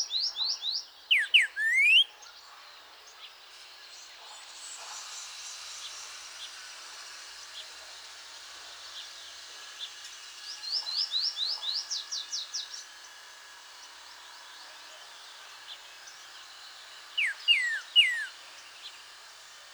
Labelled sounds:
Cinnamon-bellied Saltator (Saltator grandis)
- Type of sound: song